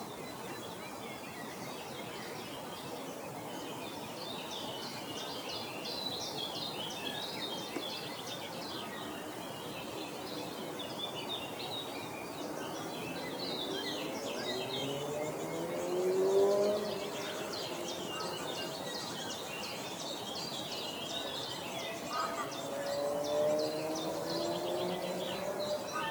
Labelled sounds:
Greylag Goose (Anser anser)
- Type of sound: call
- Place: Bobingen / Schwettinger -in Bayern, Germany
- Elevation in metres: 500
- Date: 2019-05-16 08:00
- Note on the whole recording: "in flight" -- in the edge of a little heath...in dense bushes and trees - mixed forest and farm fields are 200 m away. -- sound was trapped . ..for 1:45:00 hours, between 07:30 to 09:15 h MEZ. -weather was fine with low wind. Place: (( KUSApoleSum1TRIrePilariIN-nr12Aheath34-02 )) ....(( SANKTU-Hege!! )) recorded with old brave ' Tascam DR 08 ' ...fastened 1 m above ground